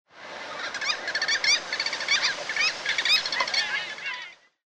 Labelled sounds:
Black-headed Lapwing (Vanellus tectus)
- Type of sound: call
- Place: Kiang Central, Lower River, Gambia
- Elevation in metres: 30
- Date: 2018-06-20 18:00
- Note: Quite some noise by strong afternoon winds. Calls in flight